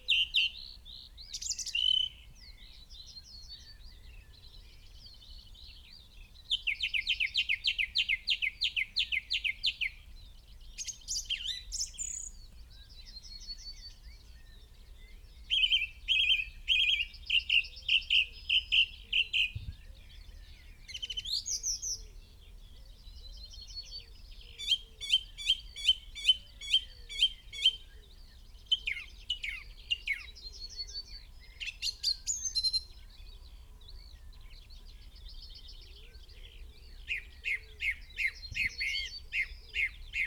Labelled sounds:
Song Thrush (Turdus philomelos)
- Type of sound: song